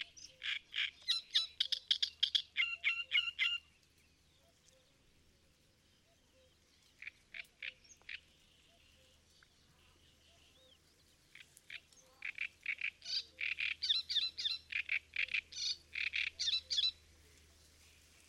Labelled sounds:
Great Reed Warbler (Acrocephalus arundinaceus)
- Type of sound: song